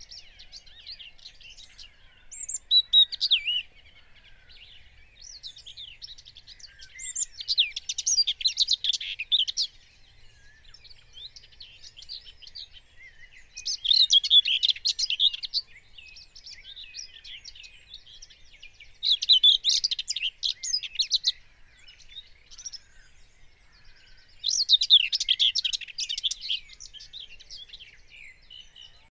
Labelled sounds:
Common Whitethroat (Curruca communis)